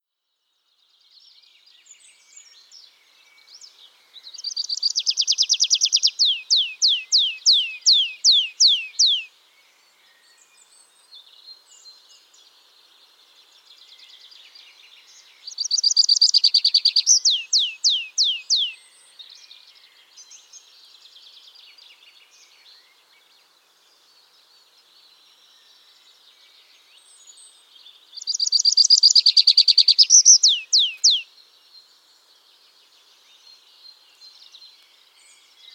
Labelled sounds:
Tree Pipit (Anthus trivialis)
- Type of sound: song
- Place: Weert, Weert, Limburg, Netherlands
- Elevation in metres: 40
- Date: 2018-04-21 07:00